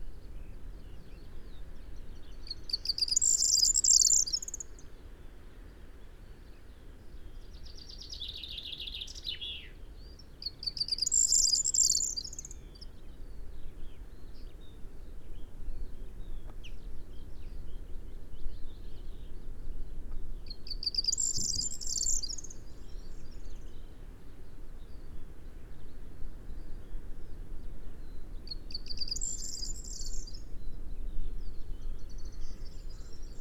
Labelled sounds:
Corn Bunting (Emberiza calandra)
- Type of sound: song